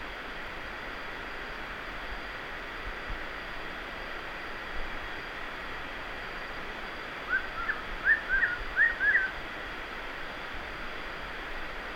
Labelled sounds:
Lyre-tailed Nightjar (Uropsalis lyra)
- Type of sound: song